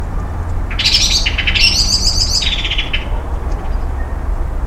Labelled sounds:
Common Blackbird (Turdus merula)
- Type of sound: alarm call
- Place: Sainte-Foy-d'Aigrefeuille, Haute-Garonne, Occitanie, France
- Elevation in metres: 170
- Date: 2019-01-16 18:30